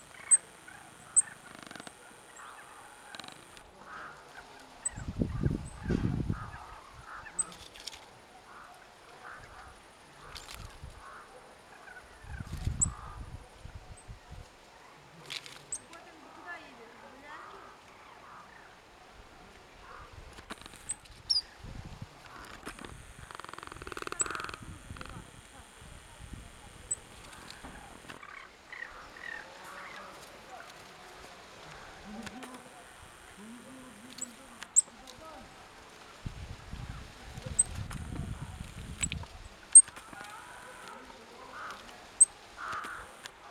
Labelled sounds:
Coal Tit (Periparus ater)
- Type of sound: call